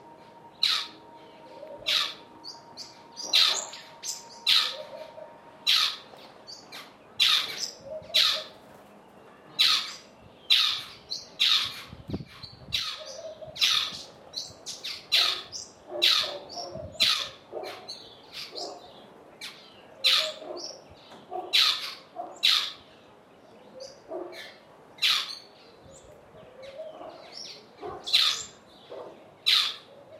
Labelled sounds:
Lesser Striped Swallow (Cecropis abyssinica)
- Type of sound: call
- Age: juvenile
- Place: Grahamstown, Western District, Eastern Cape, South Africa
- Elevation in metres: 600
- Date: 2019-02-24 07:30